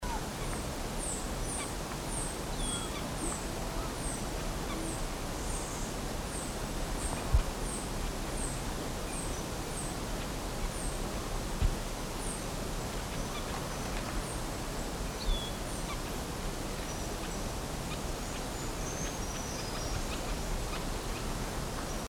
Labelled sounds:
Chestnut-breasted Chlorophonia (Chlorophonia pyrrhophrys)
- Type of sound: call
- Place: Finca La Selva (Quebrada San Jose), sobre Toche, Cajamarca, Tolima, Colombia
- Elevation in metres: 2600
- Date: 1998-07-13 09:46